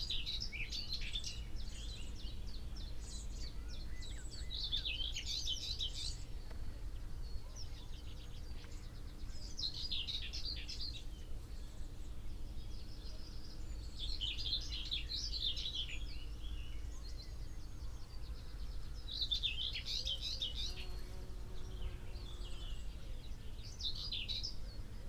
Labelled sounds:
Common Whitethroat (Curruca communis)
- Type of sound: song